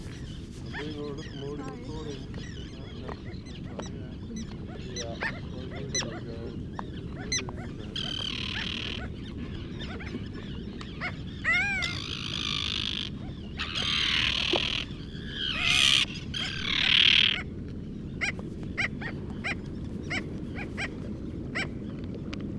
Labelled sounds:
Bridled Tern (Onychoprion anaethetus)
- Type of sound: alarm call
- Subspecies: antarcticus
- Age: adult
- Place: Gayal, Duba, Tabuk Province, Saudi Arabia
- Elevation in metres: 10
- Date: 2021-08-22 13:00